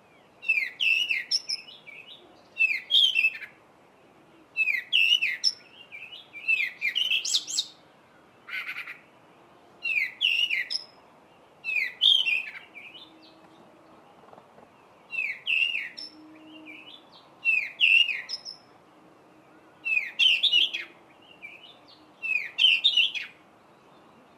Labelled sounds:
Cape Robin-Chat (Cossypha caffra)
- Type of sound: song